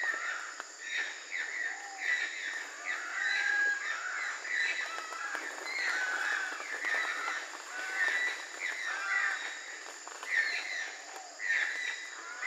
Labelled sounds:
Capuchinbird (Perissocephalus tricolor)
- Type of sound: song